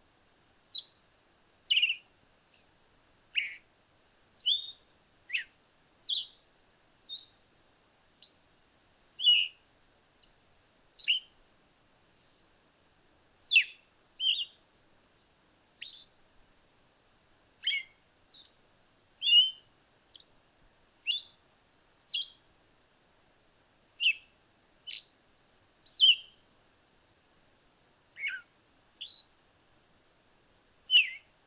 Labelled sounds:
Scaly Thrush (Zoothera dauma)
- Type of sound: song